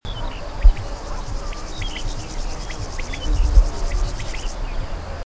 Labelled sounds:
Common Quail (Coturnix coturnix)
- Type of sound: song
- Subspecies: coturnix
- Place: near Dzhabagly village, southern Kazakhstan province, Kazakhstan
- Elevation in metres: 1200
- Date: 2008-05-19 10:00